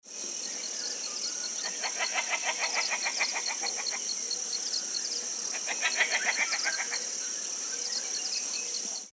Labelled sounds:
Piping Hornbill (Bycanistes fistulator)
- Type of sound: call
- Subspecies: duboisi
- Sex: male
- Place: Sempaya, Semuliki National Park, Bundibugyo, Western Region, Uganda
- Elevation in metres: 700
- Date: 2015-03-07 06:36
- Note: One male calling from the canopy with other individuals nearby. Habitat: secondary evergreen forest, field